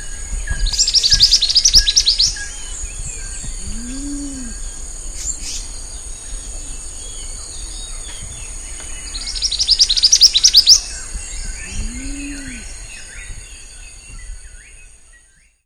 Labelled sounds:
Scarlet Minivet (Pericrocotus speciosus)
- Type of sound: song